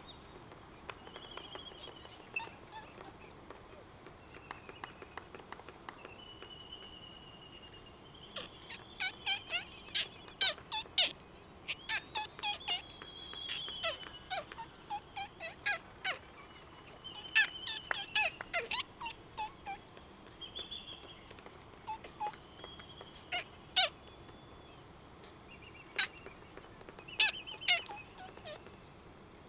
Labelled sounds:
Laysan Albatross (Phoebastria immutabilis)